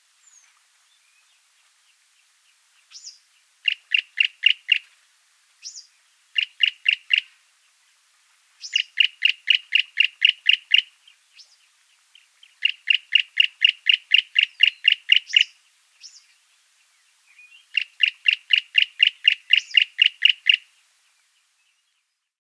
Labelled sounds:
Bar-throated Apalis (Apalis thoracica)
- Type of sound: song